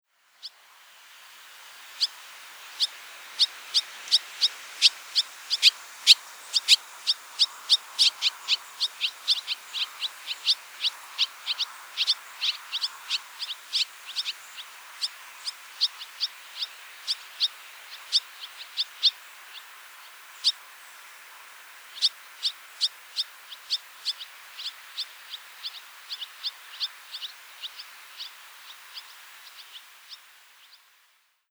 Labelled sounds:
Barn Swallow (Hirundo rustica)
- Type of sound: flight call
- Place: Naturpark Stromberg-Heuchelberg, Baden-Württemberg, Germany
- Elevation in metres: 220
- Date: 2014-08-18
- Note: Calls in flight while hunting low over meadows in windy weather. Late morning